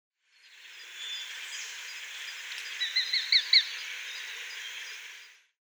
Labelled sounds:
Sharp-shinned Hawk (Accipiter striatus)
- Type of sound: call
- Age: juvenile
- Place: Warwick (near Elverson), Chester, Pennsylvania, United States
- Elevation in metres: 160
- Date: 2013-10-22 08:30